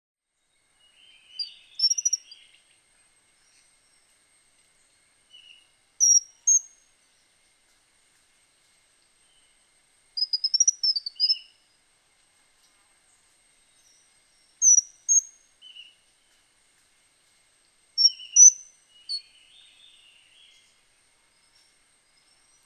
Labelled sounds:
Lompobattang Flycatcher (Ficedula bonthaina)
- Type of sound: song
- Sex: male
- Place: Gunung Lompobattang near Malino, Sulawesi Selatan, Indonesia
- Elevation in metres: 1100
- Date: 2019-12-12 10:00
- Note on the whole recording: Natural songs from a bird perched about 4m off the ground in tall forest with a dense, viny understory